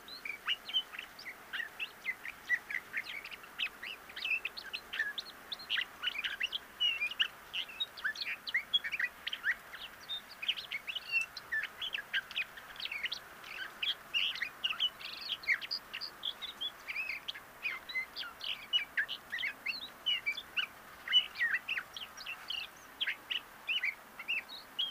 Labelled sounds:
Sage Thrasher (Oreoscoptes montanus)
- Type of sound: song